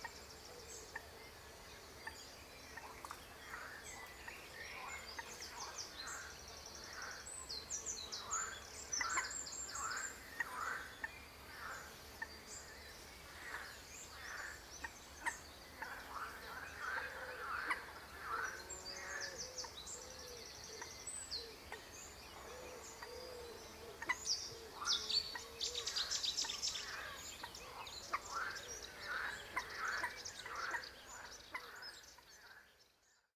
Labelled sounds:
Common Moorhen (Gallinula chloropus)
- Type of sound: call